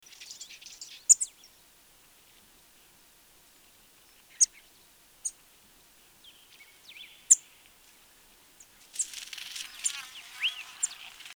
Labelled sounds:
Bolivian Warbling Finch (Poospiza boliviana)
- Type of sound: call
- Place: Middle Cerro Tunari, Cochabamba dept., Bolivia
- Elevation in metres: 3400
- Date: 2013-08-21 06:50
- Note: calls from the same pair as in XC189912, in response to pishing